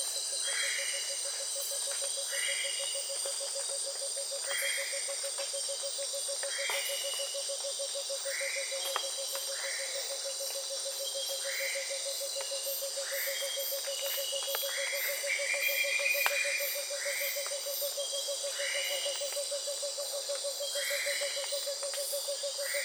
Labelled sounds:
Tawny-bellied Screech Owl (Megascops watsonii)
- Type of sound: song